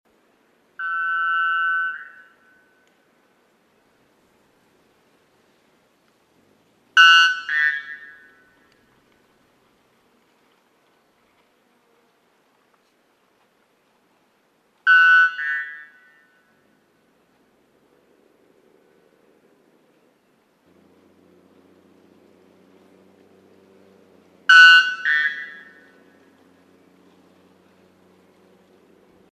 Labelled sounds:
White Bellbird (Procnias albus)
- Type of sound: song
- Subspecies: albus
- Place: La Escalera, Bolívar, Venezuela
- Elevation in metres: 1400
- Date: 2009-03-22